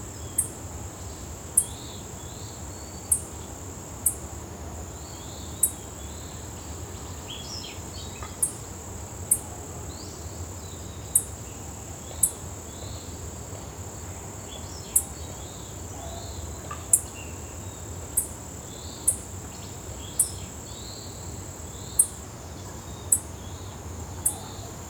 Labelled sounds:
Rusty-crowned Ground Sparrow (Melozone kieneri)
- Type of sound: call
- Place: Parque Estatal Cerro Punhuato, Mexico
- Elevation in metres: 2200
- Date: 2012-07-12 11:30
- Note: Oak forest/Eucalyptus plantation. Bird hiding in the bushes